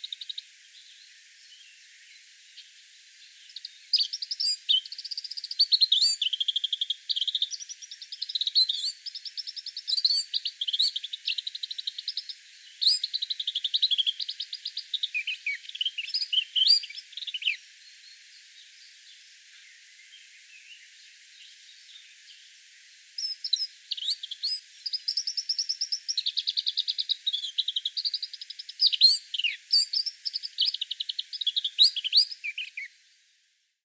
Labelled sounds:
Eurasian Blackcap (Sylvia atricapilla)
- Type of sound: song